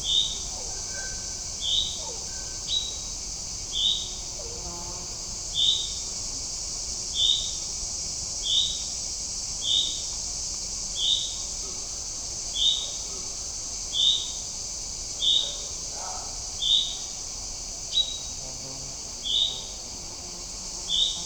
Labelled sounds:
Common Chaffinch (Fringilla coelebs)
- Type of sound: call